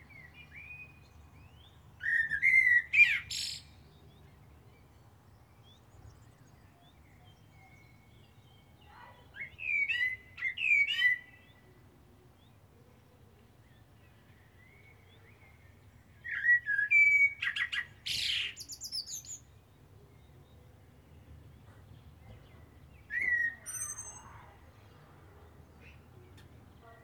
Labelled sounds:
Common Blackbird (Turdus merula)
- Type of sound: song